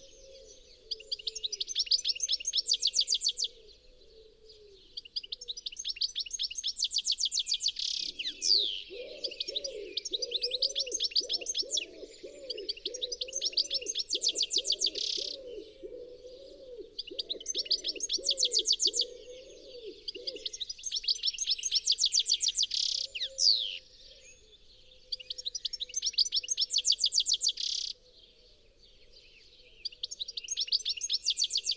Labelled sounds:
European Goldfinch (Carduelis carduelis)
- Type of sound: song